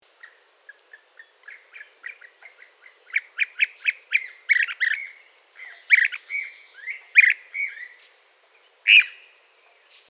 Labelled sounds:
Brown-crested Flycatcher (Myiarchus tyrannulus)
- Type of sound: call
- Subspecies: magister
- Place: Cave Creek, Cochise Co., Arizona, United States
- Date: 2009-05-20 11:00